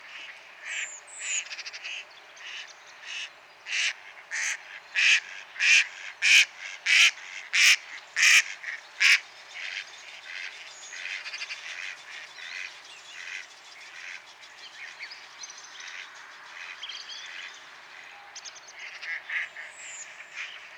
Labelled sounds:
Mallard (Anas platyrhynchos)
- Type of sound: call, flight call
- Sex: female, male
- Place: Gif-sur-Yvette, Essonne, Île-de-France, France
- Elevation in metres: 70
- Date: 2021-01-13 08:00